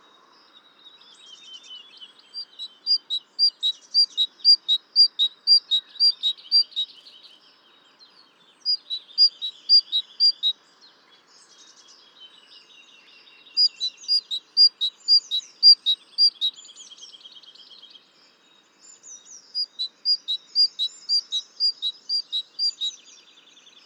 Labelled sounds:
Great Tit (Parus major)
- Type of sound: call